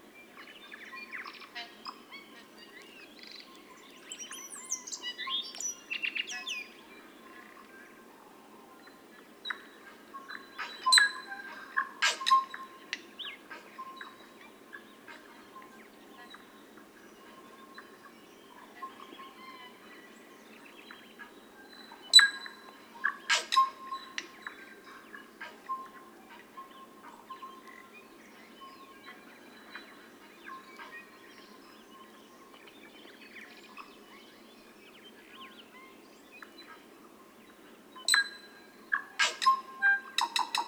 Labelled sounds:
Tui (Prosthemadera novaeseelandiae)
- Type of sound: song